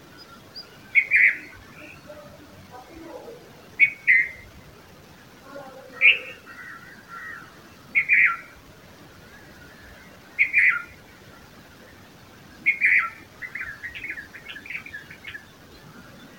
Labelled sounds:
Red-vented Bulbul (Pycnonotus cafer)